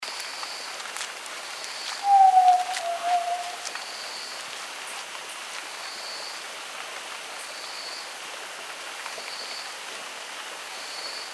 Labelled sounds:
Yellow-legged Tinamou (Crypturellus noctivagus)
- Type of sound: song
- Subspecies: noctivagus
- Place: Rio Doce State Park, Minas Gerais, Brazil
- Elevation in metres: 450
- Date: 1997-03-01 12:05